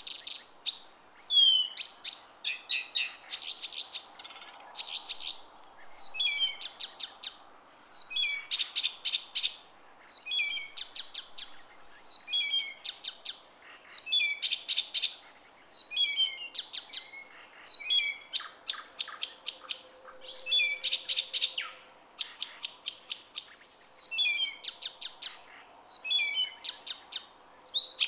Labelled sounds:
Blyth's Reed Warbler (Acrocephalus dumetorum)